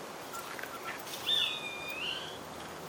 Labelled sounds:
Roadside Hawk (Rupornis magnirostris)
- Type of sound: call
- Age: adult
- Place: Parque Estadual Altamiro de Moura Pacheco, Goianápolis, Goiás, Brazil
- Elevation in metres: 800
- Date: 2022-08-13 8:58